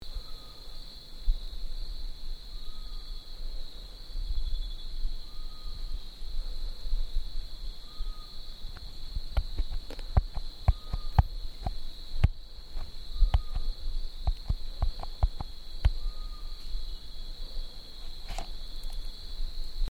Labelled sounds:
Red-chested Owlet (Glaucidium tephronotum)
- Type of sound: song
- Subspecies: pycrafti
- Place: Woteva Forest, Cameroon
- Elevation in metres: 1700
- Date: 2018-02-16 06:00
- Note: Tentative identification; sounds similar to calls in XC233344, and different from other owls in the area